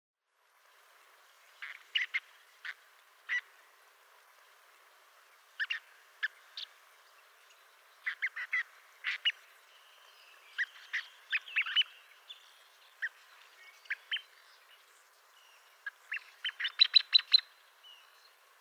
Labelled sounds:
Dunlin (Calidris alpina)
- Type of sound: call
- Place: Biolab Road, Canaveral National Seashore, Brevard County, Florida, United States
- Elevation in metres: 0
- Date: 2013-11-01 11:12
- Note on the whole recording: dozen feeding Dunlin